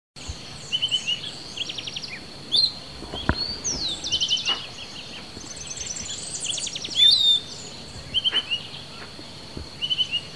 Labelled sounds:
Piratic Flycatcher (Legatus leucophaius)
- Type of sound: song